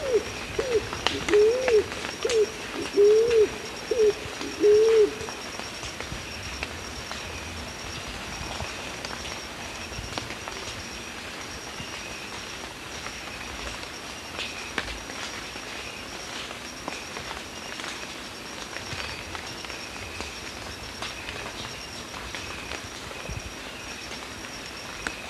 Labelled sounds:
Scaled Pigeon (Patagioenas speciosa)
- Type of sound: song